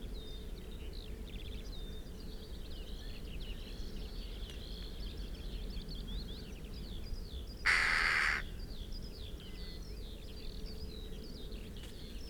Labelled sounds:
Western Jackdaw (Coloeus monedula)
- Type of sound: call